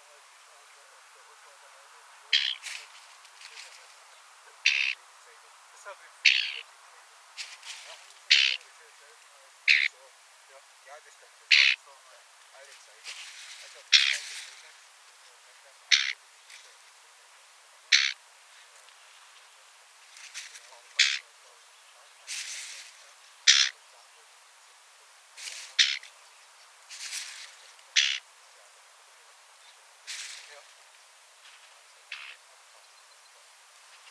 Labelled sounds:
Eurasian Reed Warbler (Acrocephalus scirpaceus)
- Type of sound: call